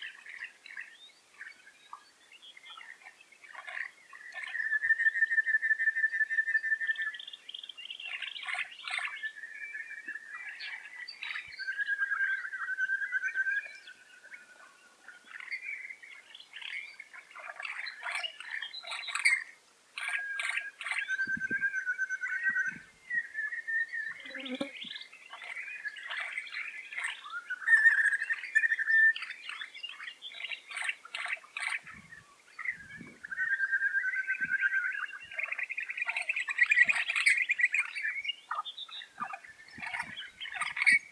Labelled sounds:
Spiny-cheeked Honeyeater (Acanthagenys rufogularis)